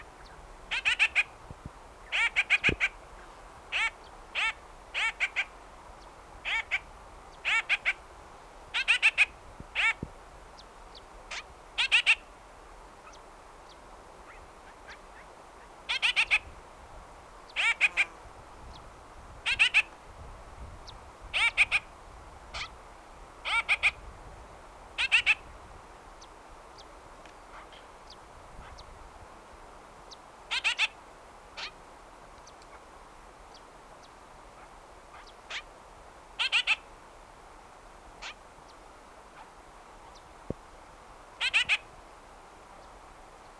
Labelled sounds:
White-winged Grosbeak (Mycerobas carnipes)
- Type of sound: call
- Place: Yushu, Qinghai, China
- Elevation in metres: 3900
- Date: 2013-06-13 09:00
- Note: Forest area S Nangqian